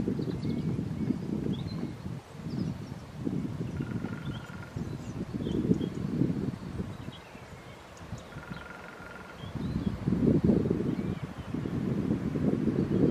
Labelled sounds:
Lesser Spotted Woodpecker (Dryobates minor)